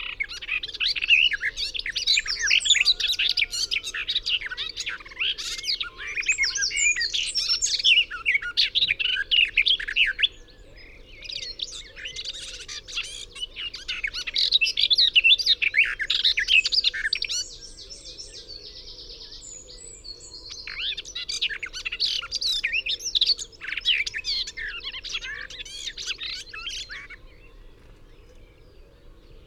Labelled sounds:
Garden Warbler (Sylvia borin)
- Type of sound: song